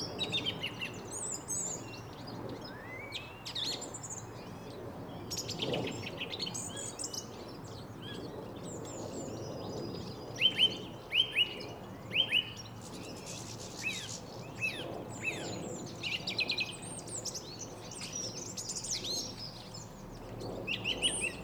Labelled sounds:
Song Thrush (Turdus philomelos)